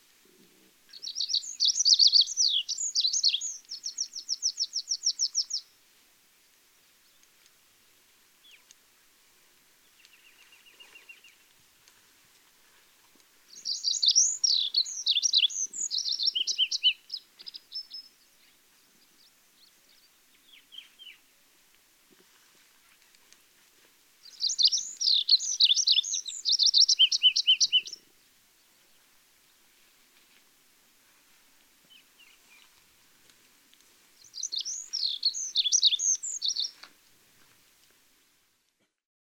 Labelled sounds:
Olive-backed Pipit (Anthus hodgsoni)
- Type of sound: song